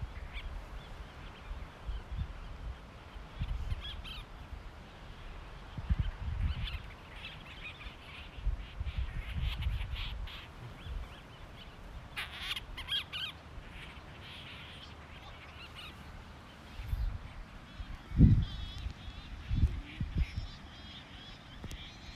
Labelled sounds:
Monteiro's Storm Petrel (Hydrobates monteiroi)
- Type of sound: song